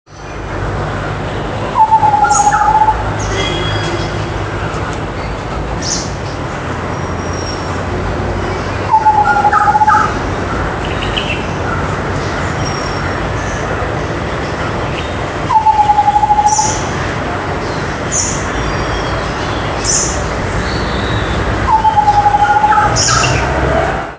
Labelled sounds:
Indian Scimitar Babbler (Pomatorhinus horsfieldii)
- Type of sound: call
- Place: Munnar, Kerala, India
- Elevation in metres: 1500
- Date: 2012-12-10 09:30